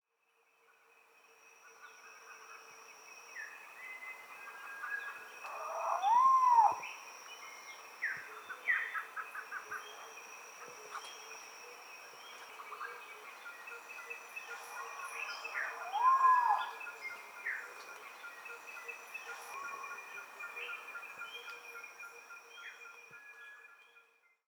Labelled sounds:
White-crested Hornbill (Horizocerus albocristatus)
- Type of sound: song
- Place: Tiwai Island Wildlife Sanctuary, Sierra Leone
- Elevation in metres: 130
- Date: 2023-02-06 08:34